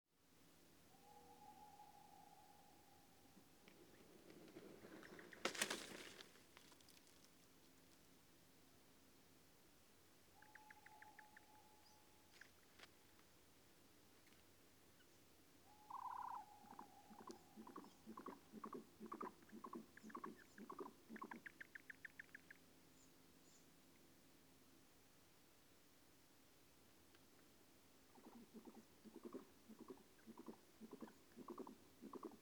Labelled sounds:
Great Grey Owl (Strix nebulosa)
- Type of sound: call
- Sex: male
- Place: Västra Götalands län, Sweden
- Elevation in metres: 90
- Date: 2017-05-18 01:35
- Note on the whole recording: Contact call from male when he arrives to the nest. And begging call from nestlings. recorded with deployed microphone